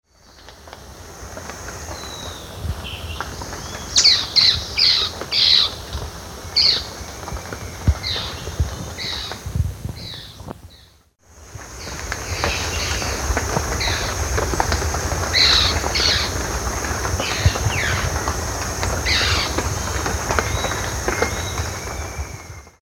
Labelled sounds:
White-plumed Antbird (Pithys albifrons)
- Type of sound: call
- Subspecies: peruvianus
- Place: Morona-Santiago: e-slope Cord. de Cutucú: Uuntsuants, Ecuador
- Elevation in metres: 650
- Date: 2002-02-03 08:20